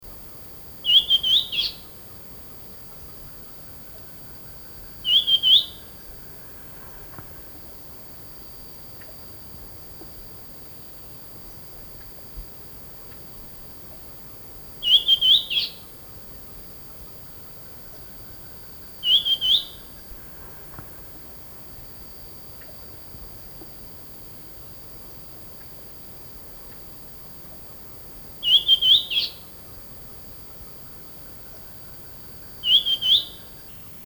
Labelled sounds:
Javan Black-capped Babbler (Pellorneum capistratum)
- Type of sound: song
- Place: Java, Ujung Kolong, Cigenter, Indonesia
- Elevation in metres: 10